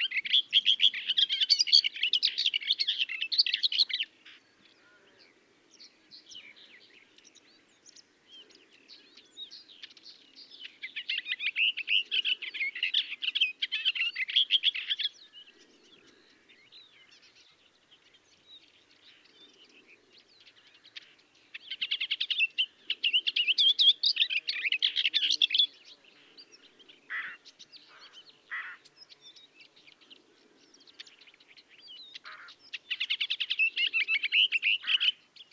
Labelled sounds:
Booted Warbler (Iduna caligata)
- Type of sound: song